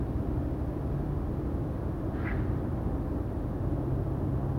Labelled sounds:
Black-crowned Night Heron (Nycticorax nycticorax)
- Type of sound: nocturnal flight call
- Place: Bodegraven, Bodegraven-Reeuwijk, Zuid-Holland, Netherlands
- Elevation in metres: 0
- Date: 2022-10-16 0:37